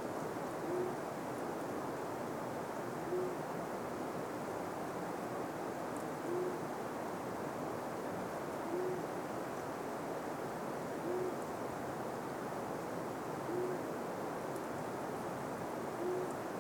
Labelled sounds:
Long-eared Owl (Asio otus)
- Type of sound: song